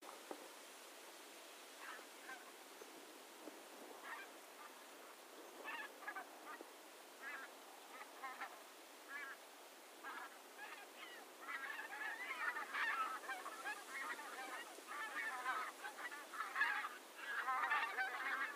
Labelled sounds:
Tundra Bean Goose (Anser serrirostris)
- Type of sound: flight call
- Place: Gmina Żytno (near Pukarzów), Radomsko County, Łódź Voivodeship, Poland
- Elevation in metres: 220
- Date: 2023-10-15 11:00
- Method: in the hand